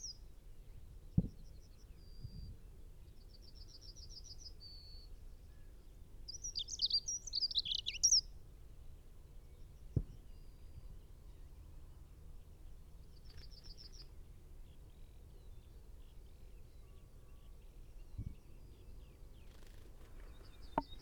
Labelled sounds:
Dunnock (Prunella modularis)
- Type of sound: song